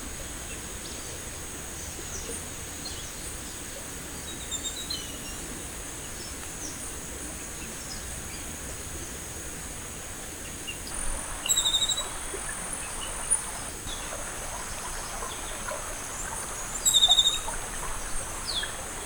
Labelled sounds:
Cinnamon Becard (Pachyramphus cinnamomeus)
- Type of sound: song